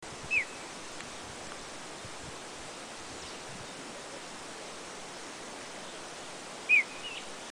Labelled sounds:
Chopi Blackbird (Gnorimopsar chopi)
- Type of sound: call
- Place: Fazenda Santa Rita, Parque Nacional da Serra do Itajaí, Indaial, Santa Catarina, Brazil
- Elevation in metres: 780
- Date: 2009-11-24 18:10